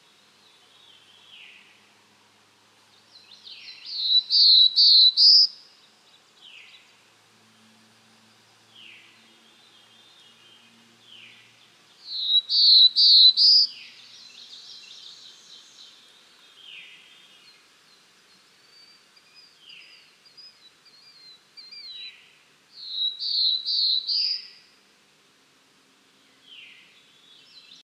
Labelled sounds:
Black-throated Blue Warbler (Setophaga caerulescens)
- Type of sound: song